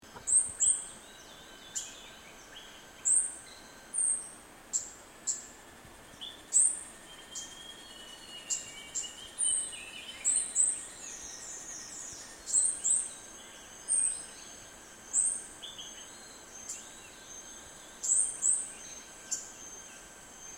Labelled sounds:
Orange-bellied Flowerpecker (Dicaeum trigonostigma)
- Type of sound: call, song
- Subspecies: dorsale
- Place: Negros; Mt. Canlaon, Philippines
- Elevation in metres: 850
- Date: 2010-04-30